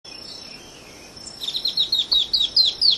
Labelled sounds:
Black-throated Antbird (Myrmophylax atrothorax)
- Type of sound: song
- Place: Atalaya, Manu Road, Peru
- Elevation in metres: 500
- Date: 2006-05-09 11:00